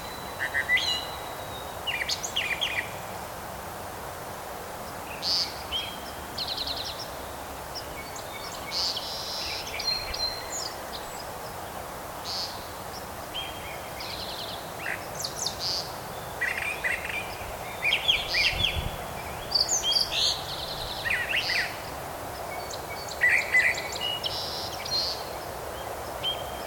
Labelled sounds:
Brown Thrasher (Toxostoma rufum)
- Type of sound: song